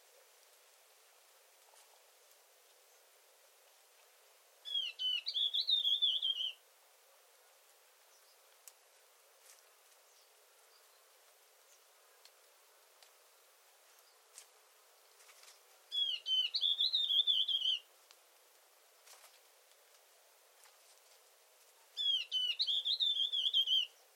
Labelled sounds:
Jerdon's Babbler (Chrysomma altirostre)
- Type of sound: song